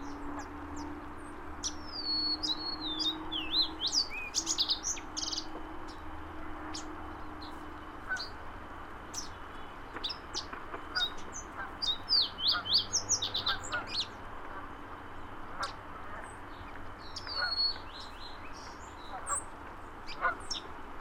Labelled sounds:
Sooty Fox Sparrow (Passerella unalaschcensis)